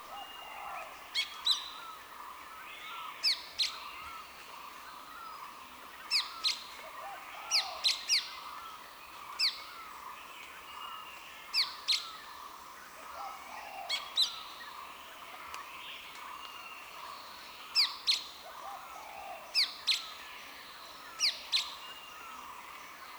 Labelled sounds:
Black Bulbul (Hypsipetes leucocephalus)
- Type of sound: call
- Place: Chiang Dao temple, Thailand
- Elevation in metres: 550
- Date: 2016-02-28 08:39